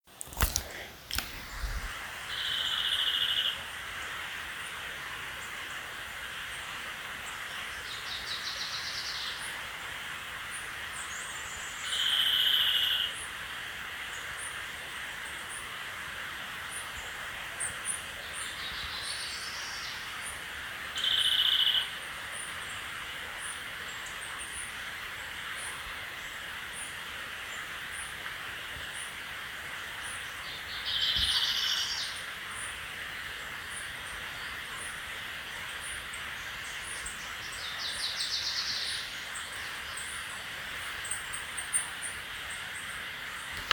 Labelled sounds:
Chusquea Tapaculo (Scytalopus parkeri)
- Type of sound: call
- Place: Acanama, Loja, Ecuador
- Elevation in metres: 3300
- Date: 2021-11-07 11:30